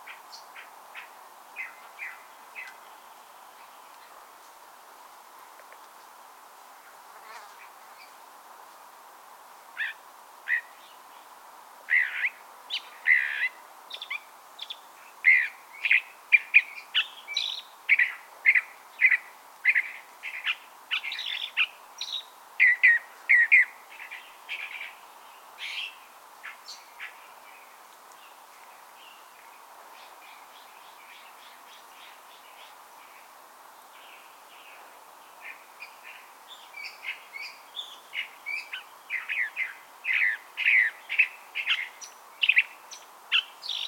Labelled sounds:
California Thrasher (Toxostoma redivivum)
- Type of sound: song